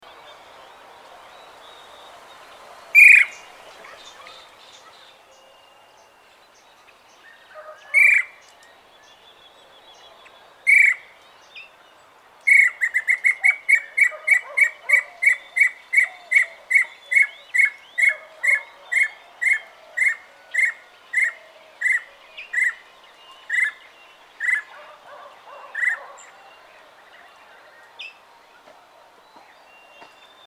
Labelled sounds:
Lesser Ground Cuckoo (Morococcyx erythropygus)
- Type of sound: song
- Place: Bahía la Ventosa, Salina Cruz, Oaxaca, Mexico
- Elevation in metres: 10
- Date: 2015-03-24 16:49